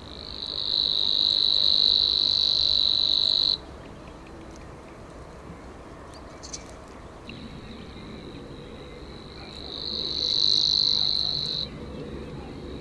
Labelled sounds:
Savi's Warbler (Locustella luscinioides)
- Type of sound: song